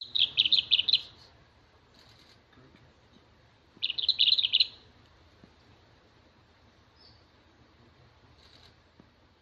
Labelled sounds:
Brown-headed Apalis (Apalis alticola)
- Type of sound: call
- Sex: female, male
- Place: Ngorongoro crater rim, Arusha Region, Tanzania
- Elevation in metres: 2300
- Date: 2022-11-08 05:56